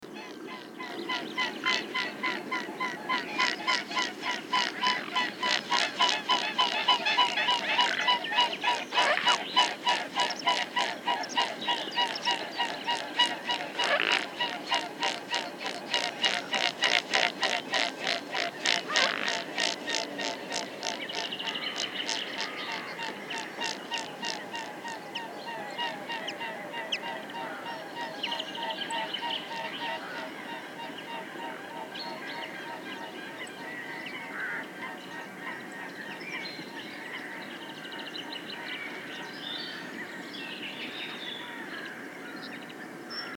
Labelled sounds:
Mute Swan (Cygnus olor)
- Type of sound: flight call
- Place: Jaulnes, Seine-et-Marne, Île-de-France, France
- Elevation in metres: 50
- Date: 2016-03-24 12:30
- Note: Two birds in flight. Wing beats and grunts